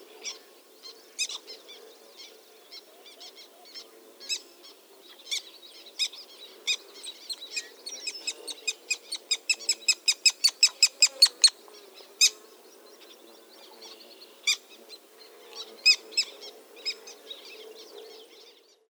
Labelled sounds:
Black Tern (Chlidonias niger)